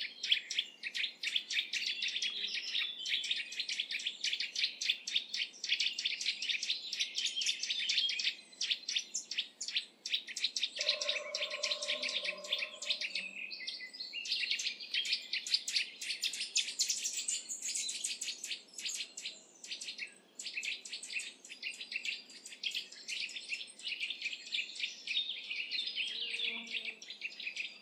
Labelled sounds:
Eurasian Nuthatch (Sitta europaea)
- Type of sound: call